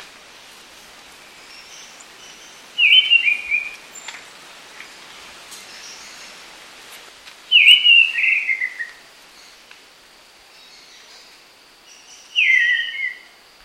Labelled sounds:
Orange-sided Thrush (Geokichla peronii)
- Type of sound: song